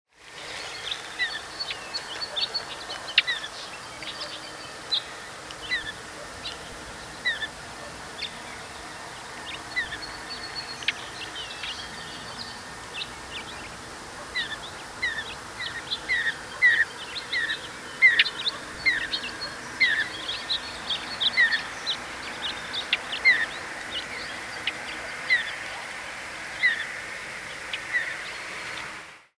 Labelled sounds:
Mountain Bluebird (Sialia currucoides)
- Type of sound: call, flight call
- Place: Ramona Grasslands, Rangeland Rd, San Diego County, California, United States
- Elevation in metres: 420
- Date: 2018-01-06 08:39